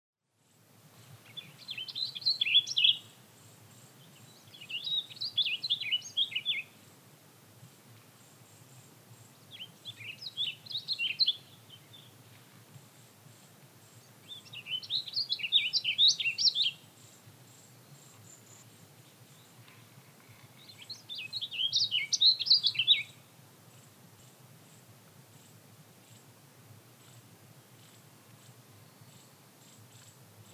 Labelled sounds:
Warbling Vireo (Vireo gilvus)
- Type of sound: song
- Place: Bethel Ridge Road, WA, United States
- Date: 2012-07-21 19:00